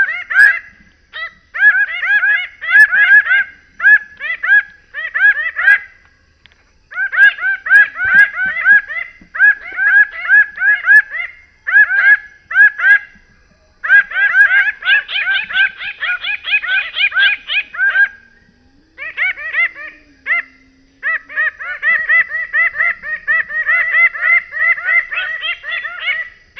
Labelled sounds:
Red Bird-of-paradise (Paradisaea rubra)
- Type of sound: song